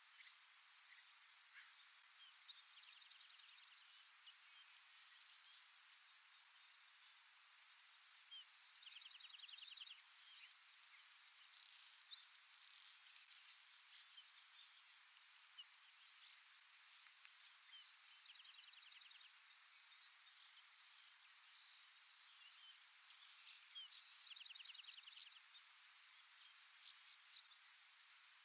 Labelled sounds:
Bell's Sparrow (Artemisiospiza belli)
- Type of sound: call